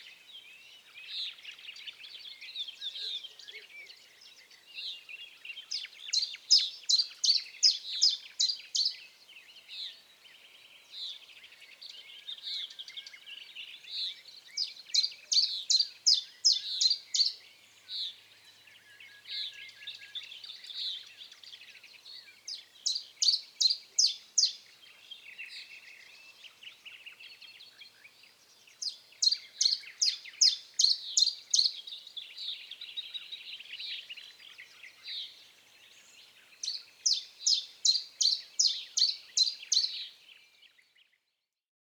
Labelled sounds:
Common Chiffchaff (Phylloscopus collybita)
- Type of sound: song